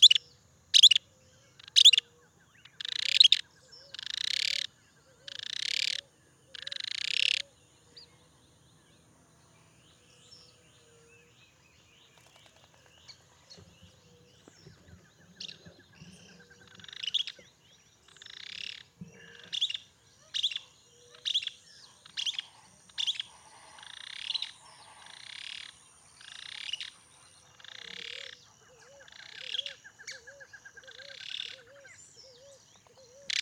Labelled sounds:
Tawny-crowned Pygmy Tyrant (Euscarthmus meloryphus)
- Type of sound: song